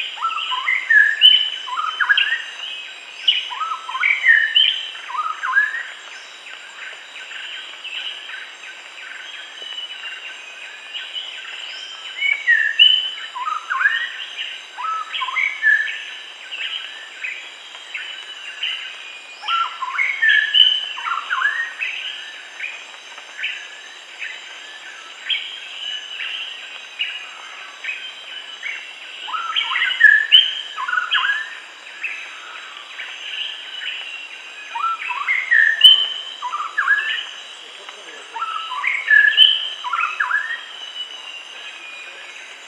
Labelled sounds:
Moustached Babbler (Malacopteron magnirostre)